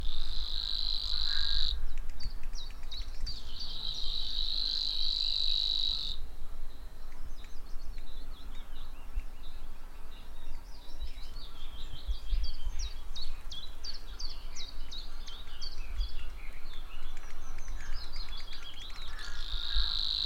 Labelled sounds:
Savi's Warbler (Locustella luscinioides)
- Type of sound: song
- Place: Budy, Biebrza Marshes, Poland
- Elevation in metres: 100
- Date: 2018-04-16 15:30